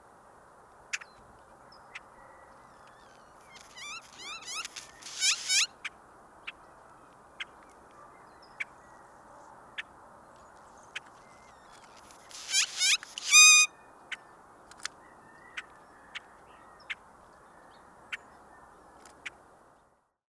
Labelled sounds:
Great-tailed Grackle (Quiscalus mexicanus)